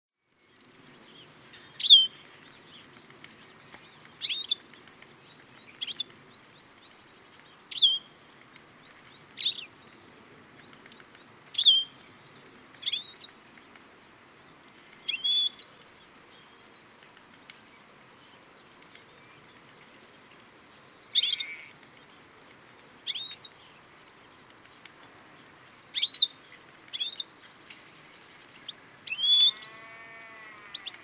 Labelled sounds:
European Goldfinch (Carduelis carduelis)
- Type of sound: call, song
- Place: Uitkerkse polders, West-Vlaanderen, Belgium
- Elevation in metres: 0
- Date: 2020-09-10 08:00